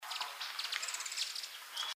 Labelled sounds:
Slender Sheartail (Doricha enicura)
- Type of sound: call
- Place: El Sumidero, Chiapas, Mexico
- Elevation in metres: 1200
- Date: 2015-03-21 10:16